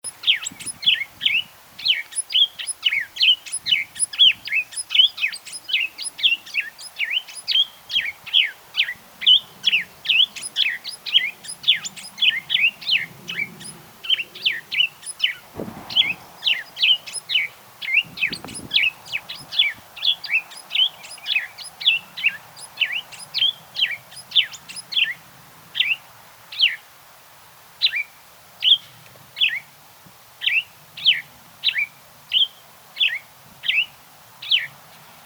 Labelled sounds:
Grey Vireo (Vireo vicinior)
- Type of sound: call, song, courtship
- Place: Lincoln County, Nevada, United States
- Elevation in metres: 1900
- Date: 2018-05-25 08:00